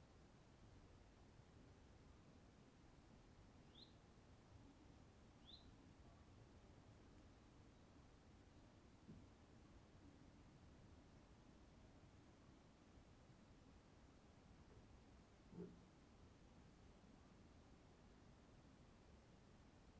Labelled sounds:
Common Chiffchaff (Phylloscopus collybita)